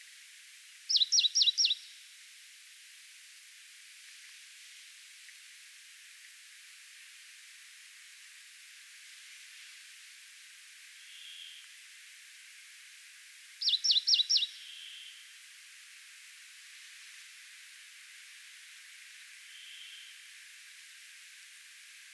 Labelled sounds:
Dusky Warbler (Phylloscopus fuscatus)
- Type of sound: song